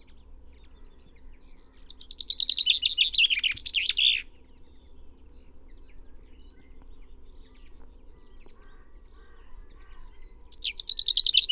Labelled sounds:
Common Chaffinch (Fringilla coelebs)